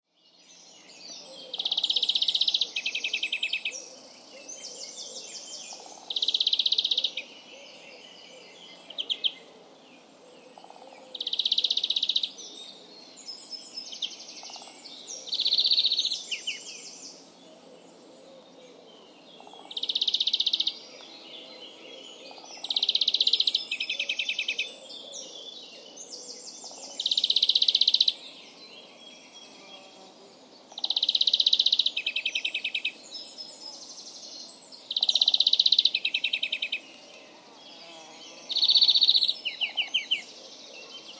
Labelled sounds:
European Greenfinch (Chloris chloris)
- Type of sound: song
- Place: Touza das Aceñas, O Carreirón, Arousa, Pontevedra, Galicia, Spain
- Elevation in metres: 0
- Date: 2022-04-30 12:00